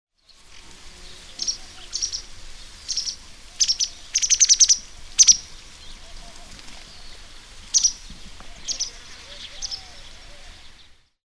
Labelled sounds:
White Wagtail (Motacilla alba)
- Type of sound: call
- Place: Oman, Mudayy
- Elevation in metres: 550
- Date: 2023-01-24 08:30